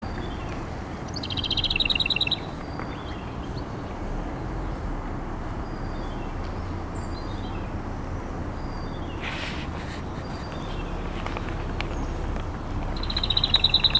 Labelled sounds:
Lesser Whitethroat (Curruca curruca)
- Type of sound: song
- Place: Botanicheskiy sad (near Cheboksary), Gorod Cheboksary, Chuvashia, Russian Federation
- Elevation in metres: 170
- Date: 2020-06-08 09:00